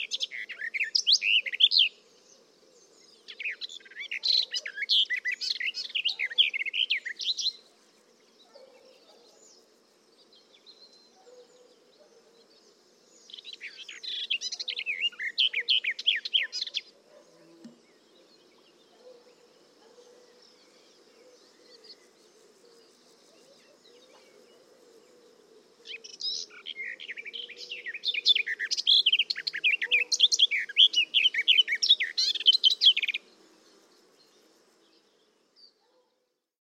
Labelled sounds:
Garden Warbler (Sylvia borin)
- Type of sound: song